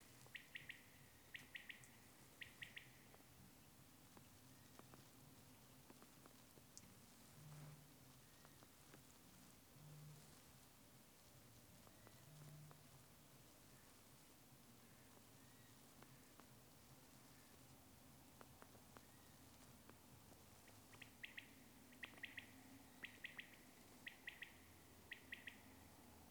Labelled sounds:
Common Quail (Coturnix coturnix)
- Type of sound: song
- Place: Karlstad, Karlstad, Värmlands län, Sweden
- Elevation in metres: 70
- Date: 2021-06-05 01:20